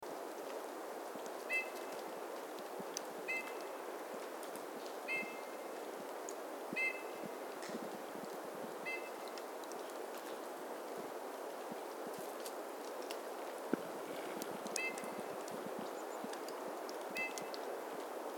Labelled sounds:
Eurasian Bullfinch (Pyrrhula pyrrhula)
- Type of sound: call
- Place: Hajnówka, Hajnówka County, Podlaskie Voivodeship, Poland
- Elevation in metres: 190
- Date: 2013-03-31 09:14